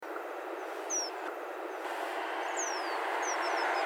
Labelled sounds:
White-crowned Penduline Tit (Remiz coronatus)
- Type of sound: call
- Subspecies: stoliczkae
- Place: Dalanzadgad, Umnugovi, Mongolia
- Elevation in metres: 1500
- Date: 2013-05-10 08:15
- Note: A small flock of birds were found in the park in the town centre - presumably migrants heading north